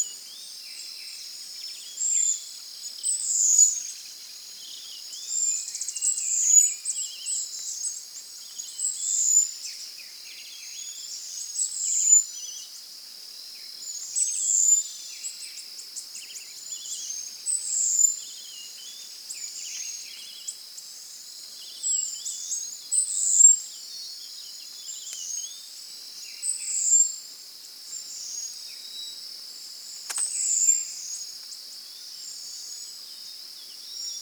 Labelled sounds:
Long-tailed Bush Warbler (Locustella caudata)
- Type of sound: song